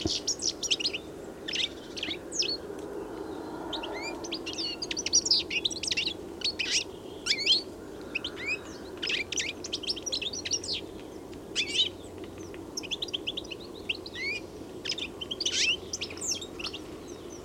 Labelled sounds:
European Goldfinch (Carduelis carduelis)
- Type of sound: song
- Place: Genêts, Manche, Normandie, France
- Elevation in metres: 10
- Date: 2022-01-13 16:30